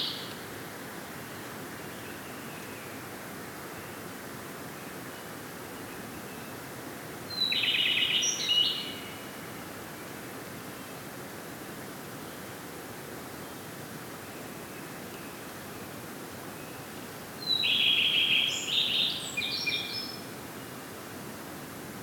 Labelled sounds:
Common Redstart (Phoenicurus phoenicurus)
- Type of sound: song